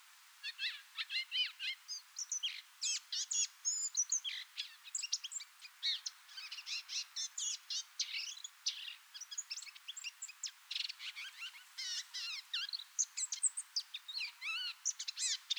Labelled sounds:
Blue-grey Gnatcatcher (Polioptila caerulea)